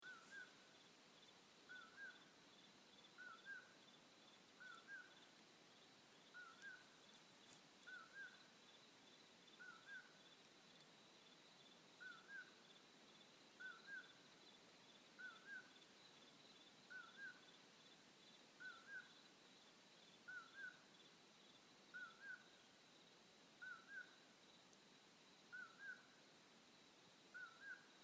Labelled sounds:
Common Poorwill (Phalaenoptilus nuttallii)
- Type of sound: song
- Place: Eldorado Canyon, Lyon County, Nevada, United States
- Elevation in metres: 1500
- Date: 2015-06-23 04:30
- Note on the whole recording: The birds were flushed from the road we were walking on and then one began singing from about 40ft away in the nearby riparian area while the other foraged nearby